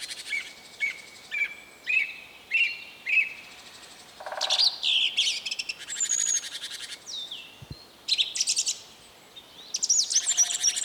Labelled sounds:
Song Thrush (Turdus philomelos)
- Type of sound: song